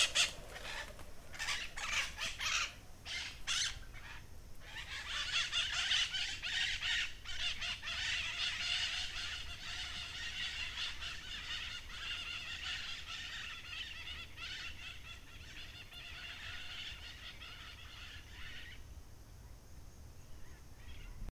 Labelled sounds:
White-eyed Parakeet (Psittacara leucophthalmus)
- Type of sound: call